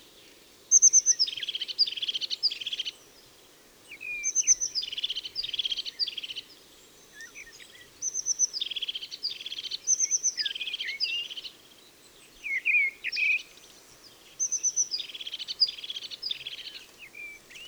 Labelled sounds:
European Crested Tit (Lophophanes cristatus)
- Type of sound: song
- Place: Arrondissement de Prades (near Arboussols), Pyrénées-Orientales, Occitanie, France
- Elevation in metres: 650
- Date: 2021-03-28 11:18